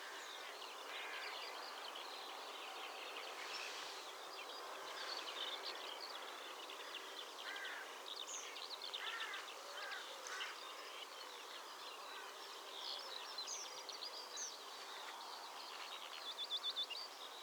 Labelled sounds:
Tree Pipit (Anthus trivialis)
- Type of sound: flight call, plik and buzz
- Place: Davron, Yvelines, Île-de-France, France
- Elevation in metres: 110
- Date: 2020-04-16 07:00